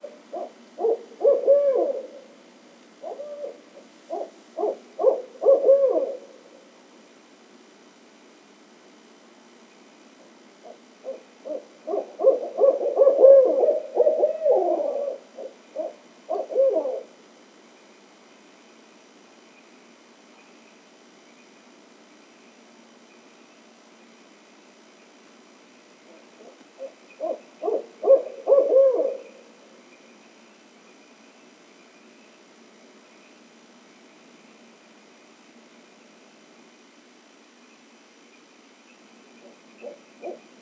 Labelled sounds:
Barred Owl (Strix varia)
- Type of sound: duet
- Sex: female, male
- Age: adult
- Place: Camano, Island County, Washington, United States
- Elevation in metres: 300
- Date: 2023-05-14 00:30
- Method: in the hand
- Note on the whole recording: Original recording Stereo. Recorded @ 96Khz x 24bit with Zoom H4N reduced to MP3 @ 320Kb x 48Khz x 16bit. Segment is with highlights of duet (no cadence or space adjusting, trim intro and end of file only). Normalization, Noise Profile and High Pass filter used above 220Hz for pass through to remove mike rumbling